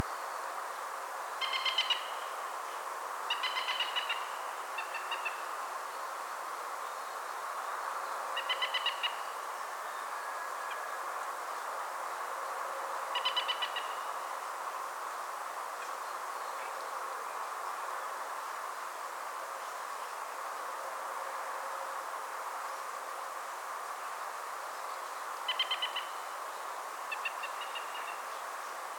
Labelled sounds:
Common Moorhen (Gallinula chloropus)
- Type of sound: flight call
- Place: Maarn, Utrechtse Heuvelrug, Utrecht, Netherlands
- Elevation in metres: 10
- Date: 2019-02-22 05:00